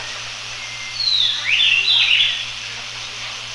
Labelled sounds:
Spot-breasted Wren (Pheugopedius maculipectus)
- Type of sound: song
- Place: Tamaulipas, Rancho del Cielo, Mexico
- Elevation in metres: 1280
- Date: 1983-06-06
- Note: Kitchen noise in background